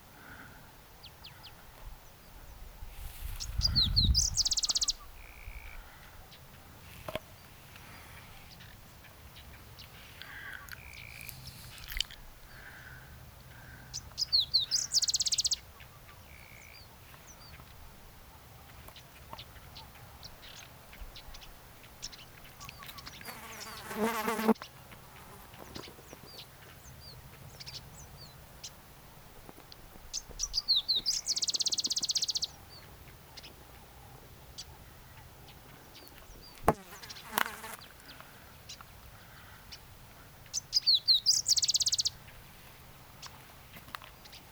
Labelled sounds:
White-bellied Sunbird (Cinnyris talatala)
- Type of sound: call